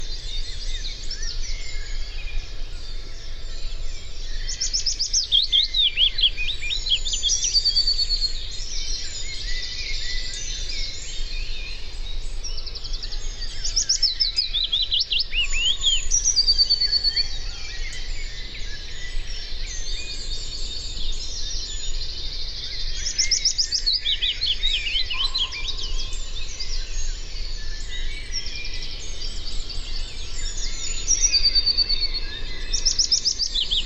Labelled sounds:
Willow Warbler (Phylloscopus trochilus)
- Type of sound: song
- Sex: male
- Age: adult
- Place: Wyre Forest, Worcestershire, England, United Kingdom
- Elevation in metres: 80
- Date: 2023-05-12 05:30
- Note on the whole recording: Not modified, bird singing from Silver Birch approximately 3m from ground at the edge of a meadow within a broadleaved forest